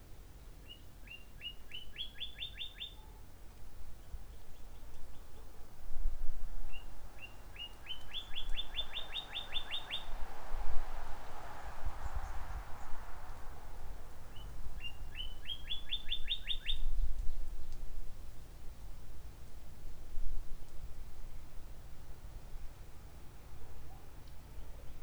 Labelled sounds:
Northern Cardinal (Cardinalis cardinalis)
- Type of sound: song